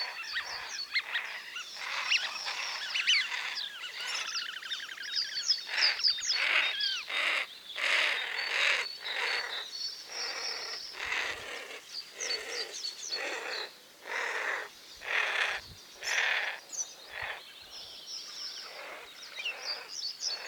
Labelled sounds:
Eurasian Wigeon (Mareca penelope)